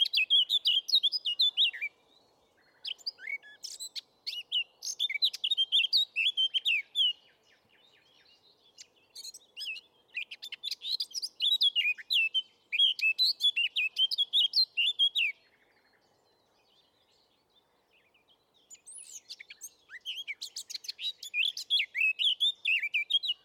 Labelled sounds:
Eurasian Blackcap (Sylvia atricapilla)
- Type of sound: song